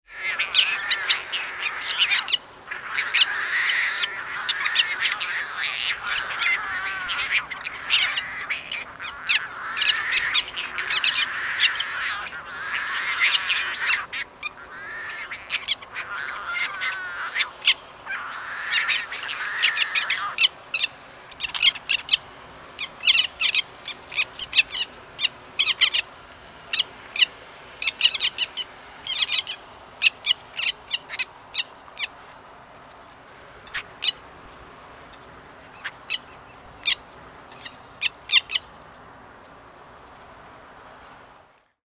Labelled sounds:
Tricolored Blackbird (Agelaius tricolor)
- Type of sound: call, song
- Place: Lindo Lake, Lakeside, San Diego County, California, United States
- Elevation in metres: 120
- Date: 2020-03-02 10:43
- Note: small flock in tree